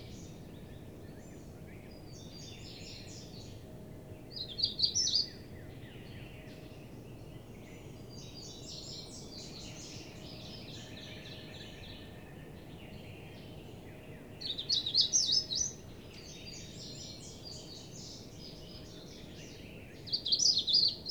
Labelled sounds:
Magnolia Warbler (Setophaga magnolia)